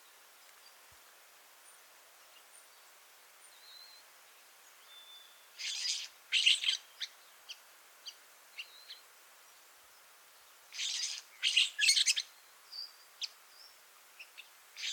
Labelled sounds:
Cape Sugarbird (Promerops cafer)
- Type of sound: call